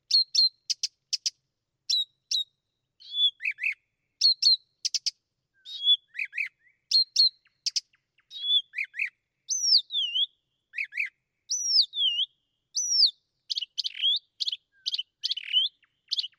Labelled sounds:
Blyth's Reed Warbler (Acrocephalus dumetorum)
- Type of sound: song